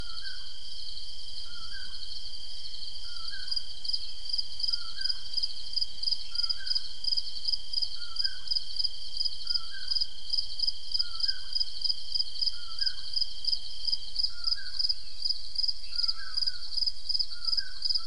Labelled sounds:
Common Poorwill (Phalaenoptilus nuttallii)
- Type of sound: song
- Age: adult
- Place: Box Canyon Rd, near Madera Canyon, Arizona, United States
- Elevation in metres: 1300
- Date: 2017-07-13 04:00